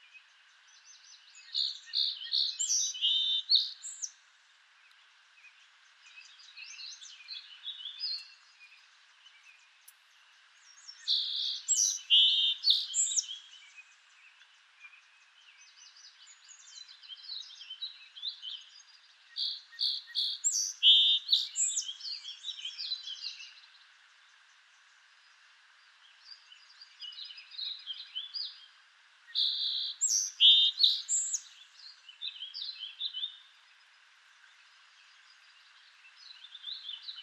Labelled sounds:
Song Sparrow (Melospiza melodia)
- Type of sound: song